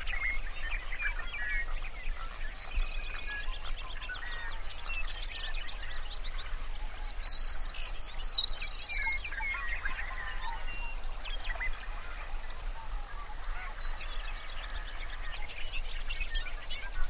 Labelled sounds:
Baird's Sparrow (Centronyx bairdii)
- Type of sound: song